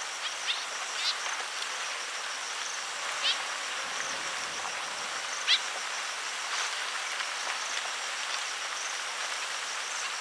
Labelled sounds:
Ashy Woodswallow (Artamus fuscus)